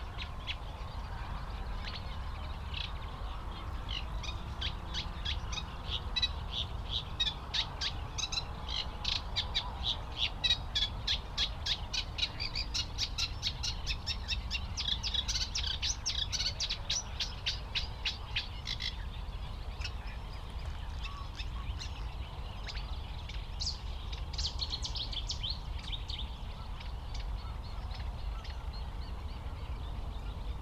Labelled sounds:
Eurasian Reed Warbler (Acrocephalus scirpaceus)
- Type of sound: song